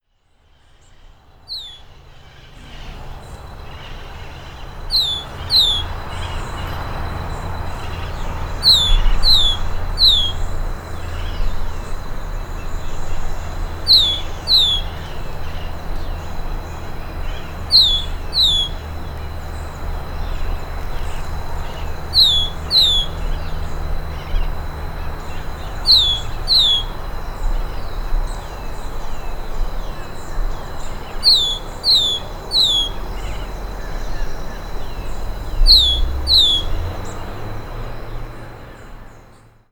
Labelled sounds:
Sombre Hummingbird (Eupetomena cirrochloris)
- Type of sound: song
- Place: Rio Piracicaba, Minas Gerais, Brazil
- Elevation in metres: 650
- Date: 2016-02-03 06:30
- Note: ID 90% certain; filter: amplify +1.5dB; 2m from the ground, 1m from mic; individual remained perched during the recording. Atlantic semi-deciduous secondary forest. Recorded with ZOOM H5n and Sennheiser ME66 shotgun mic